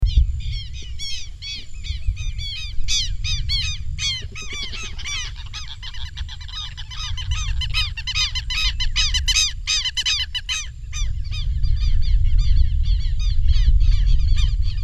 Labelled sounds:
Southern Lapwing (Vanellus chilensis)
- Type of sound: call
- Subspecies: lampronotus
- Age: adult
- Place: Barba Azul Nature Reserve, Beni, Bolivia
- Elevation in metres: 150
- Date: 2021-11-16 15:12
- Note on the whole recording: two pairs in flight; thunder; interval shortened at 0:31